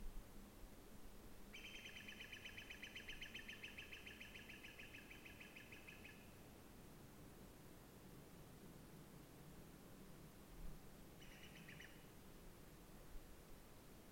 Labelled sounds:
Iberian Green Woodpecker (Picus sharpei)
- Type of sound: call
- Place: Piet (64 - Laruns), France
- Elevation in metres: 1200
- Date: 2021-11-12 16:00
- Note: In beech-fir forest on the edge of a peat bog